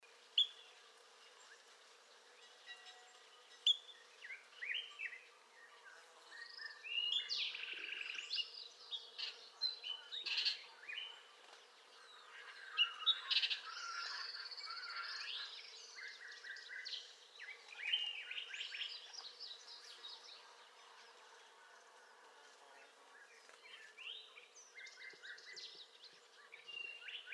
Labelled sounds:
Streak-backed Oriole (Icterus pustulatus)
- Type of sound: call, song
- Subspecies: microstictus
- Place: Arroyo Uvalama, Álamos, Sonora, Mexico
- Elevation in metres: 400
- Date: 2018-05-10 07:21
- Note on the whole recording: high chink calls, a few rattles, a couple of types of 'day song'